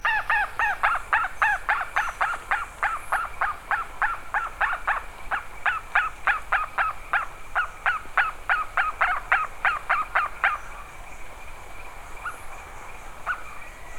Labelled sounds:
Andean Guan (Penelope montagnii)
- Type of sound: call
- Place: Guaramacal NP, Trujillo, Venezuela
- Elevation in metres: 1600
- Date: 1997-12-29 18:00
- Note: ID certainty 100%. (Archiv. tape 62 side B track 42 seq. A)